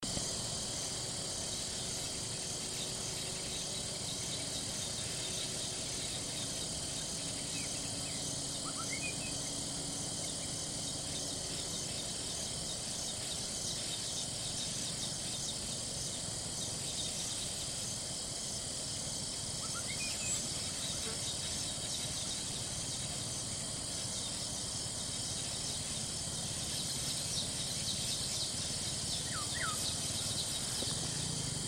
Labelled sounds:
Collared Palm Thrush (Cichladusa arquata)
- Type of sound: song
- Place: Hwange, Matabeleland North, Zimbabwe
- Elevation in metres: 950
- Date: 2014-11-17 07:30